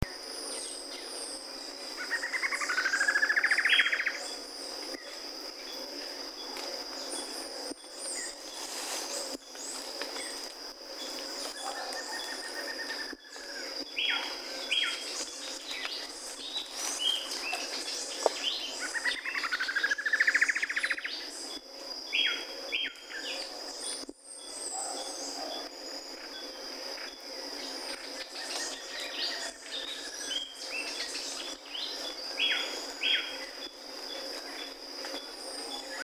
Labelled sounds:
Pectoral Antwren (Herpsilochmus pectoralis)
- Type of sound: song
- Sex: male
- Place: Maranhao, Brazil
- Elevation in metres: 10
- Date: 2011-07-24 07:30